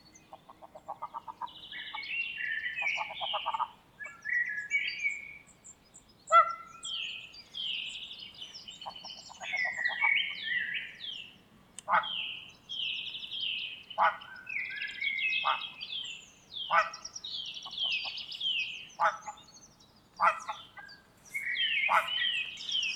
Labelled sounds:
Greylag Goose (Anser anser)
- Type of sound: call
- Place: Berlin, Berlin, Germany
- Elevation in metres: 40
- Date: 2020-04-04 08:40